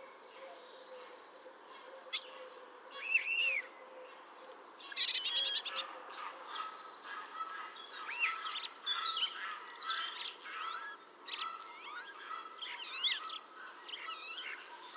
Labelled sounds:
Common Starling (Sturnus vulgaris)
- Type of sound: song